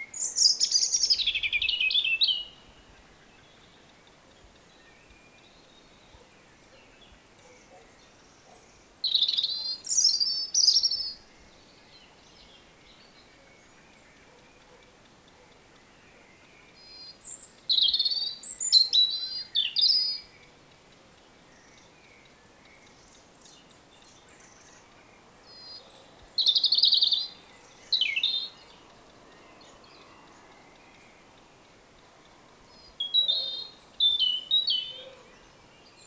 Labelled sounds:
European Robin (Erithacus rubecula)
- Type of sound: song